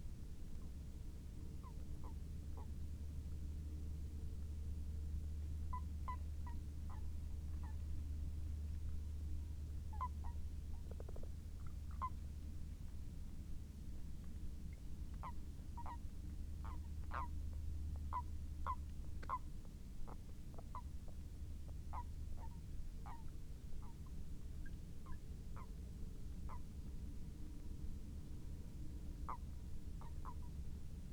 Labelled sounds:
Common Toad (Bufo bufo)
- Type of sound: advertisement call